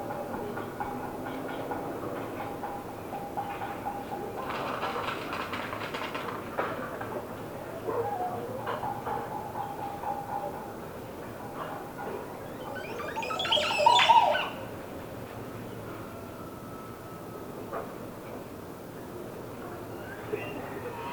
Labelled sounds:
Montezuma Oropendola (Psarocolius montezuma)
- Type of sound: song